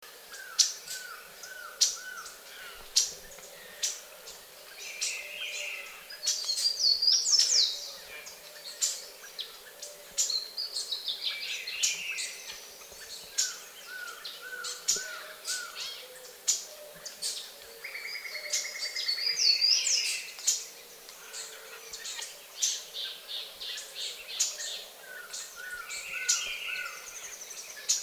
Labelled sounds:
Black-goggled Tanager (Trichothraupis melanops)
- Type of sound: call
- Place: Reserva, Paraná, Brazil
- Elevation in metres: 600
- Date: 2016-08-12 07:00
- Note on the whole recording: FCF2004 - Fonoteca Casa da Floresta